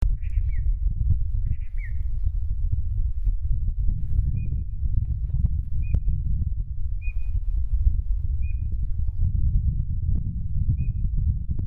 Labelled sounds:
Giant Nuthatch (Sitta magna)
- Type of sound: song
- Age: adult
- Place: Hopong (near Hkoche), Taunggyi, Shan, Myanmar
- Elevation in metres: 1400
- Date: 2023-01-13 15:30